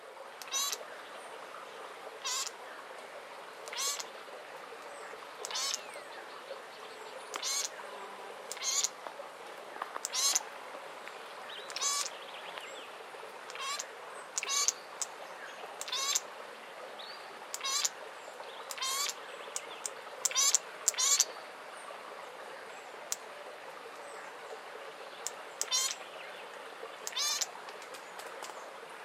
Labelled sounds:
Green-backed Camaroptera (Camaroptera brachyura)
- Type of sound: call
- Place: Port Alfred, Western District, Eastern Cape, South Africa
- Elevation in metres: 90
- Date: 2019-04-13 09:30
- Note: Bird calling the bleating call from low down in a very thick shrub near a stream in autumn